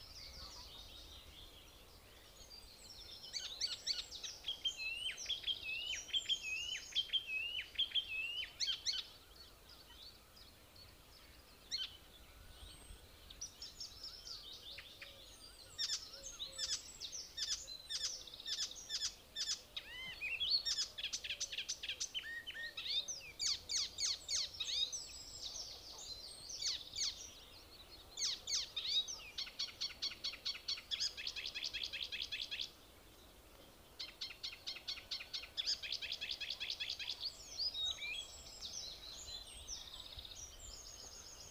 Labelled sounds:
Icterine Warbler (Hippolais icterina)
- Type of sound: song